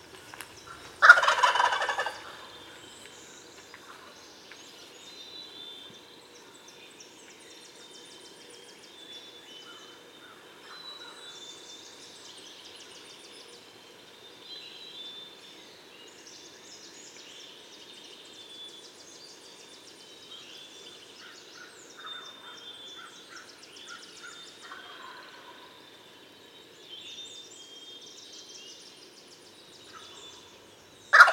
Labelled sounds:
Wild Turkey (Meleagris gallopavo)
- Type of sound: song